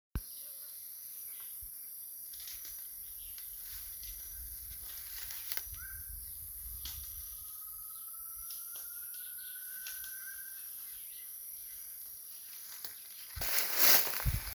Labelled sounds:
Rufous-tailed Antthrush (Chamaeza ruficauda)
- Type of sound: call
- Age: adult
- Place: San Pedro Department, Misiones Province, Argentina
- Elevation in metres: 360
- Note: Selva secundaria con helechos y Ocotea pulchella